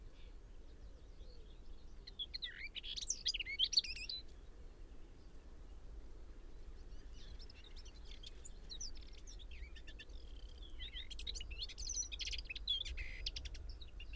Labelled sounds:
Lesser Whitethroat (Curruca curruca)
- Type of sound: song, subsong
- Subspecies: curruca
- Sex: male
- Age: adult
- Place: Ryedale District (near Weaverthorpe), North Yorkshire, England, United Kingdom
- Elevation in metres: 90
- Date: 2020-05-27 08:06